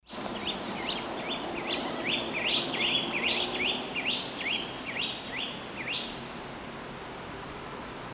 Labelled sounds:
Macleay's Honeyeater (Xanthotis macleayanus)
- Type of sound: song
- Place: Queensland: Cape York Peninsula: Daintree NP, Australia
- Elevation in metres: 25
- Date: 1999-07-29 11:30
- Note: Ref:18:41-18:49